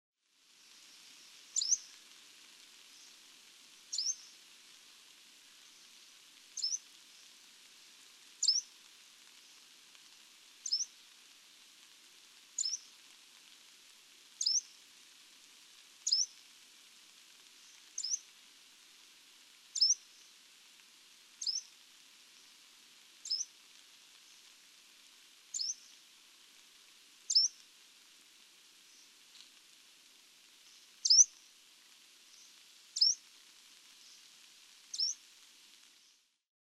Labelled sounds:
Sichuan Leaf Warbler (Phylloscopus forresti)
- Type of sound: call
- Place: Bei Zha Forest Reserve, Nangqian, Qinghai, China
- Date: 2019-07-14 15:00